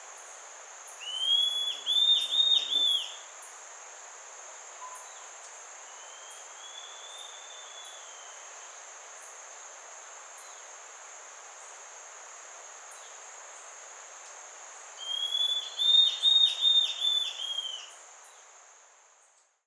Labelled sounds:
Hairy-crested Antbird (Rhegmatorhina melanosticta)
- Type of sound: song
- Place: Reserva Natural La Isla Escondida, Orito, Putumayo, Colombia
- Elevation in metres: 850
- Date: 2020-12-19 15:30